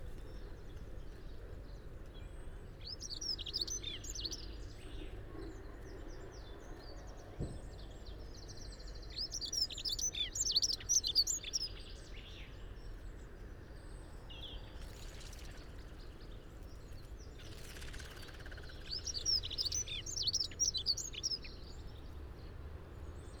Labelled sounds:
Dunnock (Prunella modularis)
- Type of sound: song
- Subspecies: occidentalis
- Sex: male
- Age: adult
- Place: Ryedale District, (near Helperthorpe), North Yorkshire, England, United Kingdom
- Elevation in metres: 80
- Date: 2021-03-27 08:19